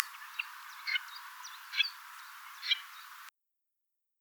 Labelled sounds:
Common Snipe (Gallinago gallinago)
- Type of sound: call
- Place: Brandenburg (near Zehdenick), Brandenburg, Germany
- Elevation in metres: 50
- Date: 2017-04-08 16:30